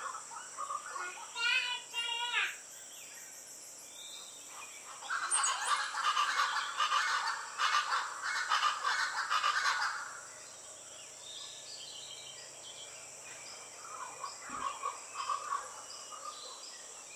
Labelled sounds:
Little Chachalaca (Ortalis motmot)
- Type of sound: song